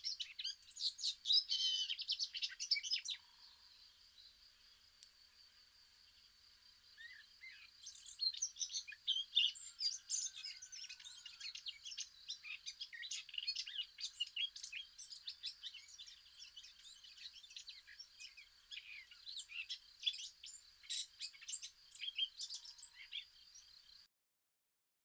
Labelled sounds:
Eurasian Blackcap (Sylvia atricapilla)
- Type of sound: song